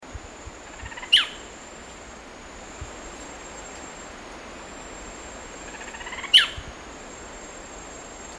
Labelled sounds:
Greyish Mourner (Rhytipterna simplex)
- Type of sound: song
- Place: Cardeal da Silva, Bahia., Brazil
- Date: 2010-09-26 8:16